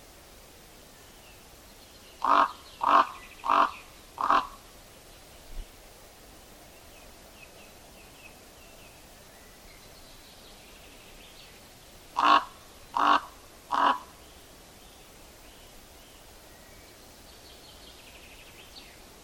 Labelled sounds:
Northern Raven (Corvus corax)
- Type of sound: call